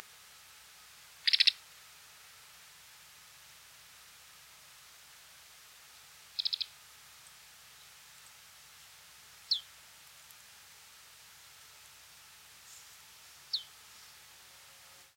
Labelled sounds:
Lapland Longspur (Calcarius lapponicus)
- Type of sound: call
- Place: Vadsø, Finnmark, Norway
- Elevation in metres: 40
- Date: 2019-08-28 11:00
- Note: Lapland longspur (Calcarius lapponicus) ?